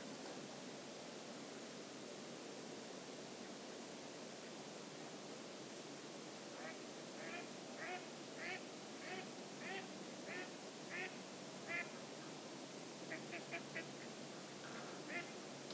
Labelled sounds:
Mallard (Anas platyrhynchos)